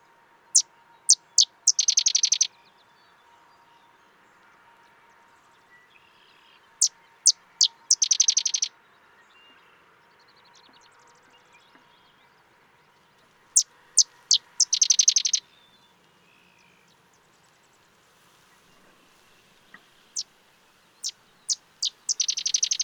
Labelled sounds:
Sedge Wren (Cistothorus stellaris)